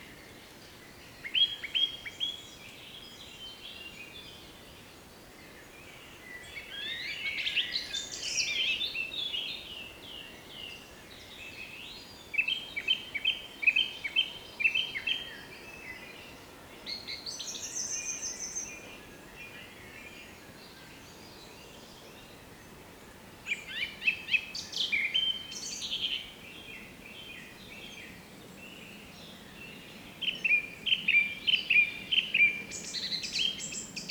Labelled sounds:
Song Thrush (Turdus philomelos)
- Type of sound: song